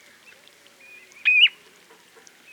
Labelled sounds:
Common Ringed Plover (Charadrius hiaticula)
- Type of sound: flight call
- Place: Dragey-Ronthon, Manche, Normandy, France
- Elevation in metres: 10
- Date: 2019-08-24 22:00